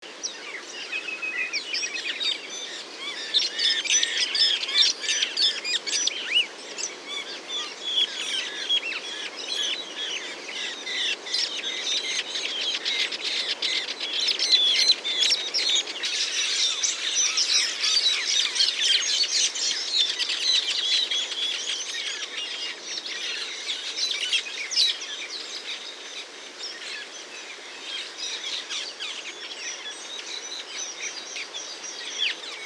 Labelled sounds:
Metallic Starling (Aplonis metallica)
- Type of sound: song
- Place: Kingfisher Park, Julatten Atherton Tableland Qld, Australia
- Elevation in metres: 420
- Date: 2011-11-08 15:30